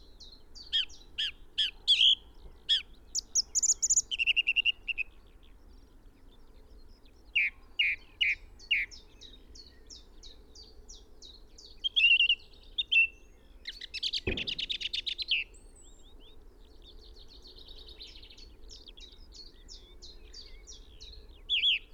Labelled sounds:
Song Thrush (Turdus philomelos)
- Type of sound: call